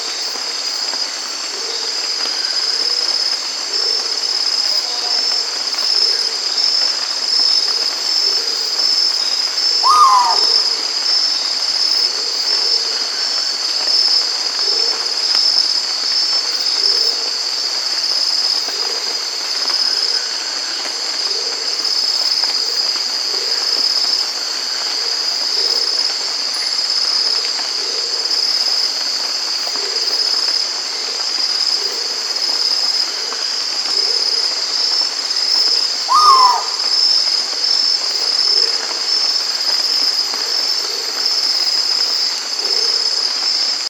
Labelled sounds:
Spectacled Owl (Pulsatrix perspicillata)
- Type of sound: begging call